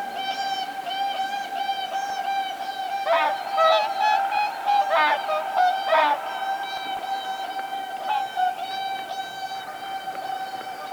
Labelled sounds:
Whooper Swan (Cygnus cygnus)